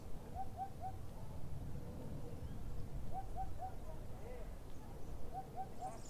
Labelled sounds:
Eurasian Hoopoe (Upupa epops)
- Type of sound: call
- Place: Alt Penedès (near La Cogullada), Barcelona, Catalunya, Spain
- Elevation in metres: 320
- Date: 2021-03-28 12:30